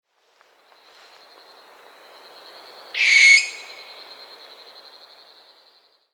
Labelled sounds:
American Barn Owl (Tyto furcata)
- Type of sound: 'territorial call'
- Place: Campo Belo do Sul - Santa Catarina State, Brazil
- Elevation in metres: 1017